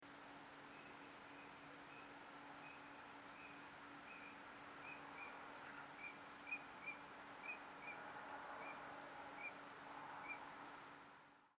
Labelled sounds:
Eurasian Teal (Anas crecca)
- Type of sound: flight call
- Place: Mecklenburg-Vorpommern (near Greifswald), Mecklenburg-Vorpommern, Germany
- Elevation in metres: 0
- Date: 2017-03-28 02:30